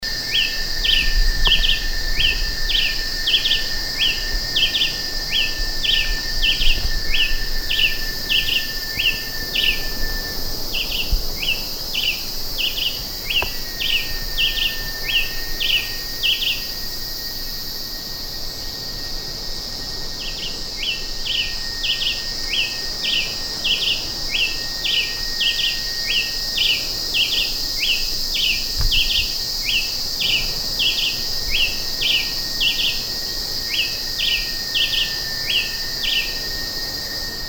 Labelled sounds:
Brazilian Tanager (Ramphocelus bresilia)
- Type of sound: dawn song
- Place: Ubatuba, SP. Praia Vermelha do Sul, Brazil
- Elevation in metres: 10
- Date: 2016-01-16 05:00
- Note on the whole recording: In well-wooded condominium beside the sea. This song was heard every morning for four weeks, in the same place and starting at the same time, in the dawn half-light. The bird always moved about, singing from various perches for about 20 minutes. The song was not heard again during the rest of each day. It was probably given by a male which was seen several times, though never actually caught in the act of singing